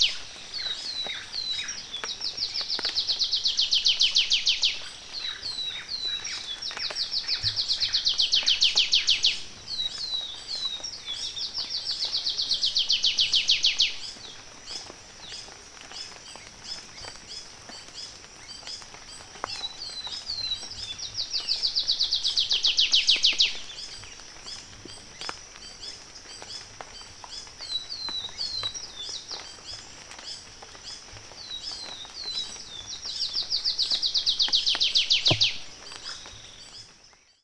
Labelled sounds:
Buff-rumped Warbler (Myiothlypis fulvicauda)
- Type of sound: song